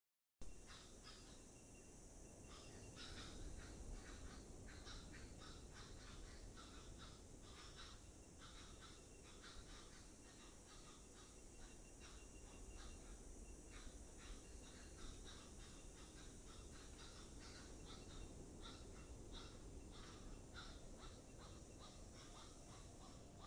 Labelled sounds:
Capuchin Babbler (Turdoides atripennis)
- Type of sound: song
- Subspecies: atripennis
- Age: adult
- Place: Robertsport, Commnwealth, Grand Cape Mount, Liberia
- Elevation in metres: 50
- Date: 2022-01-23 08:30